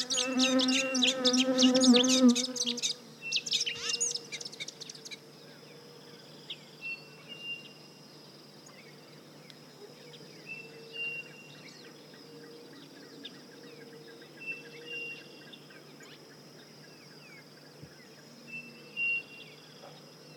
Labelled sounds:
Long-tailed Reed Finch (Donacospiza albifrons)